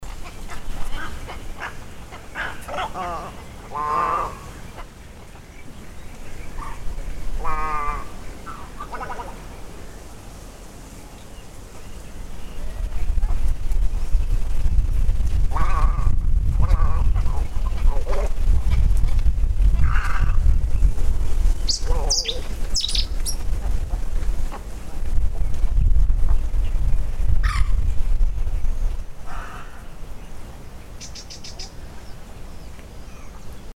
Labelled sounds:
Little Egret (Egretta garzetta)
- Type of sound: call
- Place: Pla de Mallorca (near Muro), Illes Balears, Illes Balears, Spain
- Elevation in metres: 0
- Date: 2016-04-21 10:15
- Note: near colony